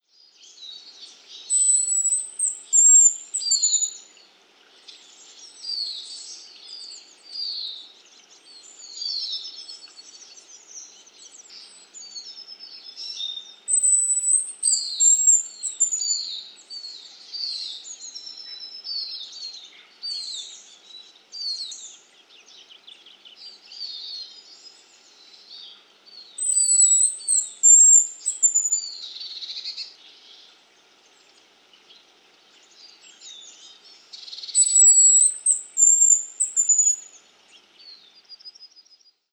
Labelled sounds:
Hazel Grouse (Tetrastes bonasia)
- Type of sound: song
- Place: Baggböle, Umeå, Västerbottens län, Sweden
- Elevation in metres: 10
- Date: 2022-03-27 08:00